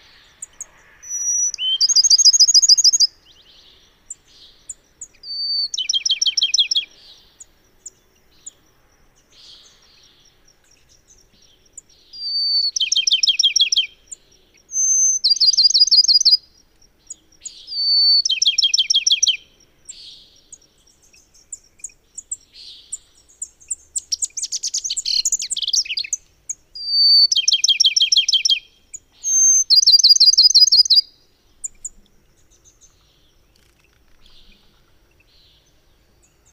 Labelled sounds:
Bachman's Sparrow (Peucaea aestivalis)